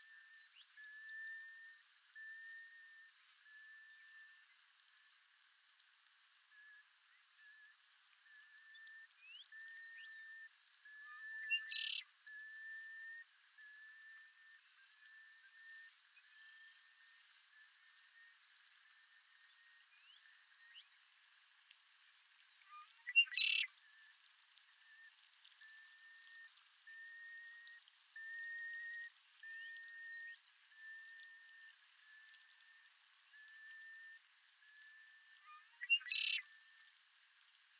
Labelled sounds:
Red-winged Blackbird (Agelaius phoeniceus)